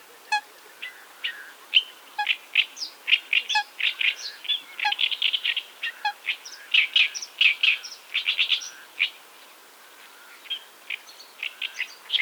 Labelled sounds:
Oriental Reed Warbler (Acrocephalus orientalis)
- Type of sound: song